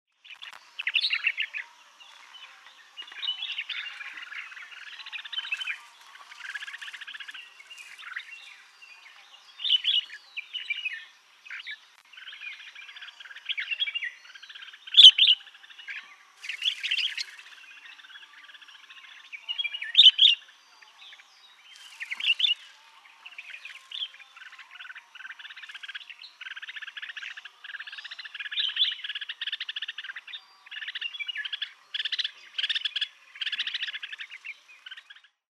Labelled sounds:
Red-whiskered Bulbul (Pycnonotus jocosus)
- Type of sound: call
- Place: Deshadan Mountain Resort, Munnar, Idukki County, Kerala, India
- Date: 2017-04-14 17:00